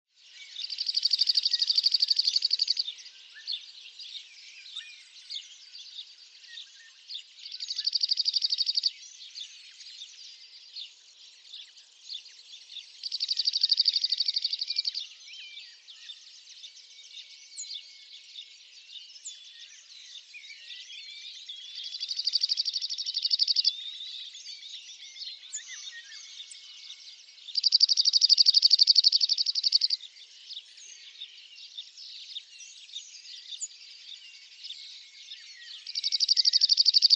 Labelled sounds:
Cirl Bunting (Emberiza cirlus)
- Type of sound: call, song
- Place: Arcos, Estremoz, Évora, Portugal
- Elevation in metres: 420
- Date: 2018-05-04 06:00